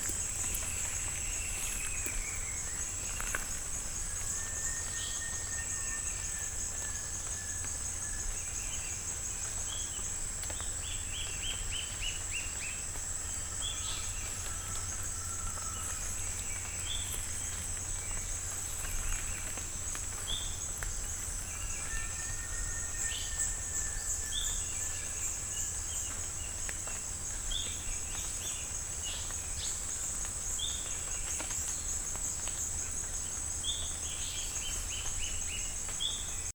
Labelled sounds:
White-flanked Antwren (Myrmotherula axillaris)
- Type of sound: song